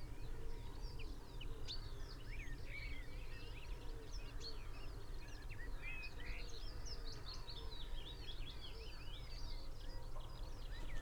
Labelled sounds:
Willow Warbler (Phylloscopus trochilus)
- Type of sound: song